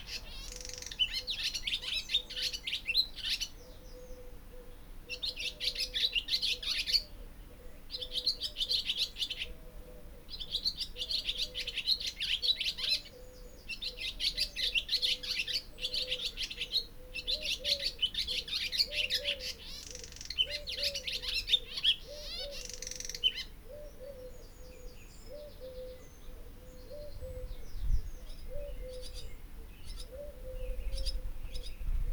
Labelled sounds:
Barn Swallow (Hirundo rustica)
- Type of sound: song